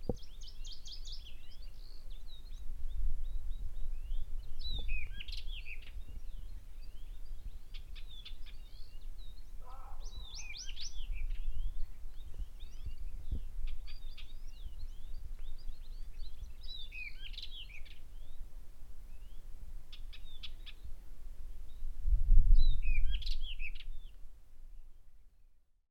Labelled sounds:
Little Rock Thrush (Monticola rufocinereus)
- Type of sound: song